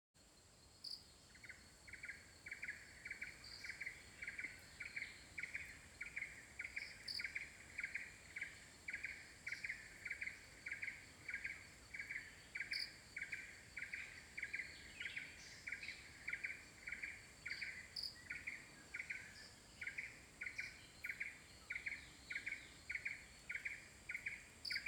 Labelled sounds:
Blue-eared Barbet (Psilopogon duvaucelii)
- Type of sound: song
- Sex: male
- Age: adult
- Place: Huai Mae Phriang (near Huai Mae Priang), Kaeng Krachan District, Phetchaburi, Thailand
- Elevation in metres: 340
- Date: 2023-07-18 09:30
- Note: This was not the exact location